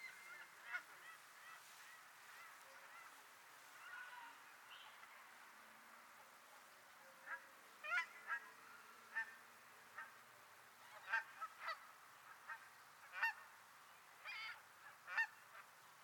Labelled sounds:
Cackling Goose (Branta hutchinsii)